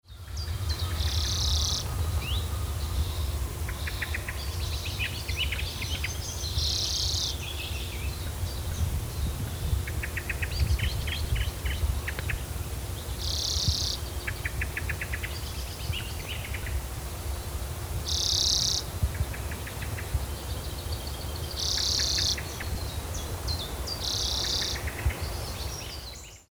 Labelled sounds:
Lesser Redpoll (Acanthis cabaret)
- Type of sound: song
- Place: Hallands Väderö, Sweden
- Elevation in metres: 10
- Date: 2011-05-04 11:00